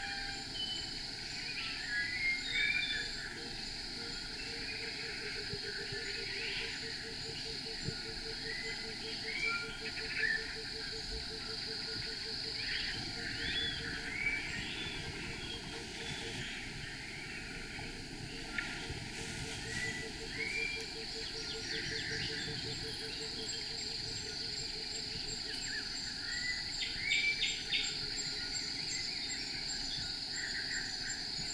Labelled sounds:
Tanzanian Illadopsis (Illadopsis distans)
- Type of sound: song